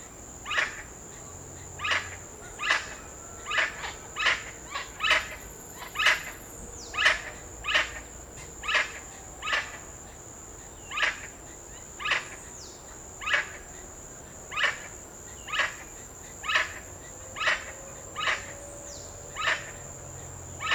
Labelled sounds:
Colombian Chachalaca (Ortalis columbiana)
- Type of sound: call